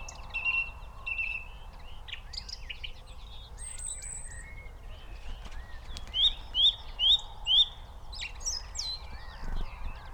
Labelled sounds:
Song Thrush (Turdus philomelos)
- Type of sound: song